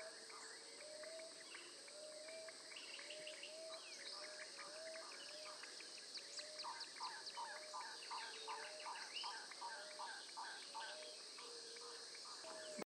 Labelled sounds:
Common Ground Dove (Columbina passerina)
- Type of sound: song